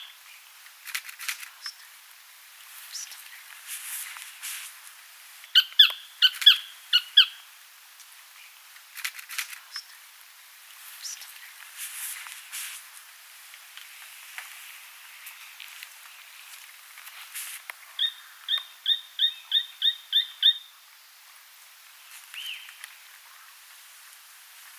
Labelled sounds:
Magellanic Tapaculo (Scytalopus magellanicus)
- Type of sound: call
- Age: adult
- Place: Puerto Montt (near Lenca), Llanquihue, Los Lagos, Chile
- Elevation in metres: 480
- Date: 2023-11-03 09:30
- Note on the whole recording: Calls from two individuals moving in dense bushes